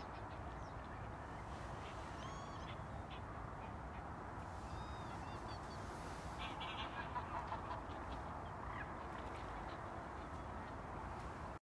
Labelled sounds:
Greylag Goose (Anser anser)